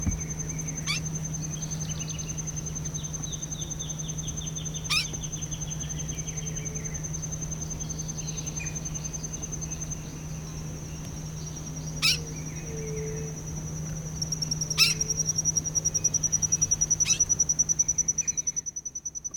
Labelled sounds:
Yellow-billed Cardinal (Paroaria capitata)
- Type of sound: call
- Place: Victoria, Entre Ríos, Argentina
- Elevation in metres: 10
- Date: 2020-11-25 18:30